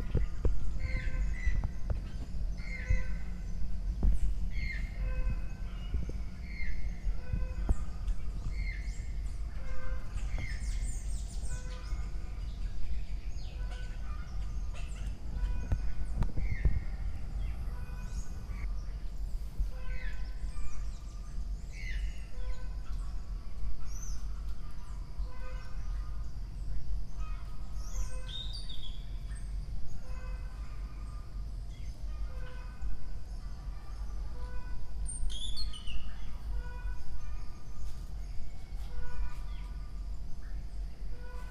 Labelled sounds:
Giant Cowbird (Molothrus oryzivorus)
- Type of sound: song